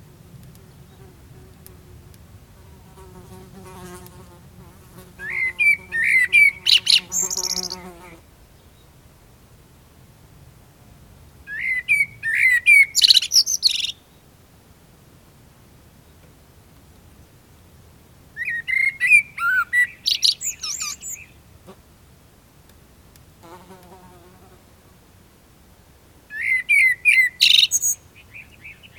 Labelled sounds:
Common Blackbird (Turdus merula)
- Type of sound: song